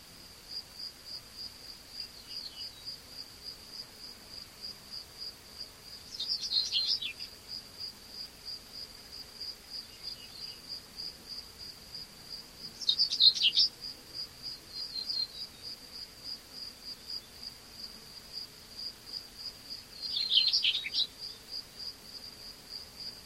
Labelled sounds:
Common Whitethroat (Curruca communis)
- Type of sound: song